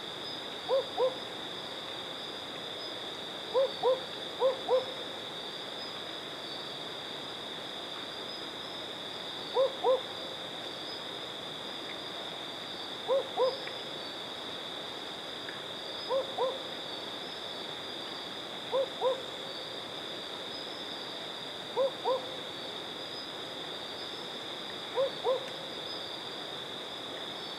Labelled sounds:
Barking Owl (Ninox connivens)
- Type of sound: song